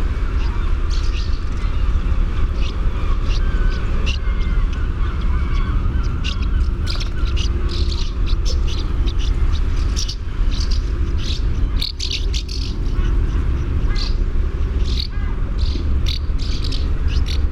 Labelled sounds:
Common House Martin (Delichon urbicum)